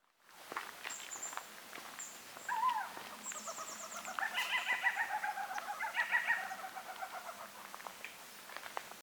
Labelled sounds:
Forest Owlet (Athene blewitti)
- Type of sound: alarm call, call
- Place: Tanasa, Thane, Maharashtra, India
- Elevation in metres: 90
- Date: 2014-12-08 10:30
- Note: Bird was calling continuously